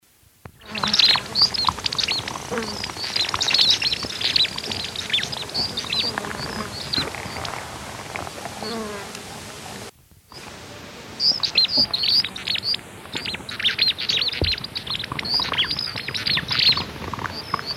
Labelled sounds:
White-winged Black Tyrant (Knipolegus aterrimus)
- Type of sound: males in display
- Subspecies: aterrimus
- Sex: male
- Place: Potosí: Parinolqui Pampa, Bolivia
- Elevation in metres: 3100
- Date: 1995-04-08
- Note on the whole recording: Prosopis scrub. Ref.: NK CXIB 185-198